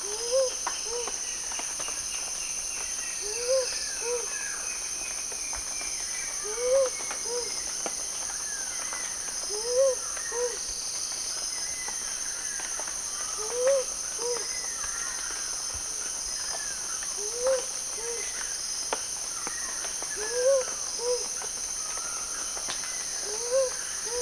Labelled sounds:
Mindanao Hawk-Owl (Ninox spilocephala)
- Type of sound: song